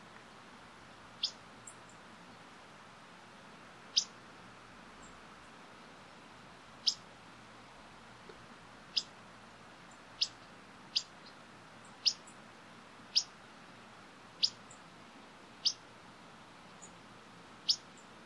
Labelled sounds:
Willow Flycatcher (Empidonax traillii)
- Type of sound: "whit" call, call
- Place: Quinebaug Fish Hatchery, United States
- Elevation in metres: 50
- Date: 2015-07-22 18:30
- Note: Recorded with Canon EOS Rebel T3i built-in mic. Filtered for noise and slightly amplified with Audacity. Habitat: Riparian, calling from brush near open fish hatchery area. Behavior: Active calling, flying around single brushy area but never leaving it. Plumage: Empid. Calm, hot summer evening